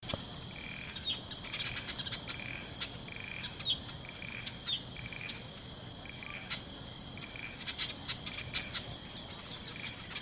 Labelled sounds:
Village Weaver (Ploceus cucullatus)
- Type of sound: call
- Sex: male
- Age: juvenile
- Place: Hwange, Matabeleland North, Zimbabwe
- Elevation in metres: 950
- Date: 2014-11-16 18:00